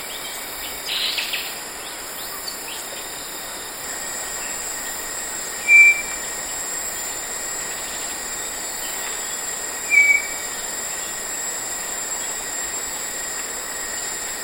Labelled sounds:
Maroon-breasted Philentoma (Philentoma velata)